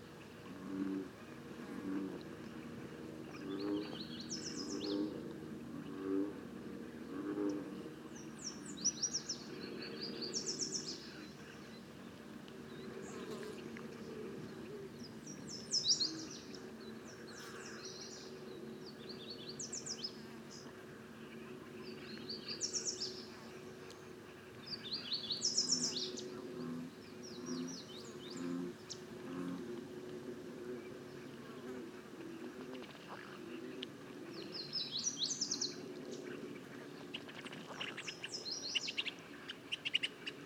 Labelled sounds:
Ruddy Duck (Oxyura jamaicensis)
- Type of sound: bubble display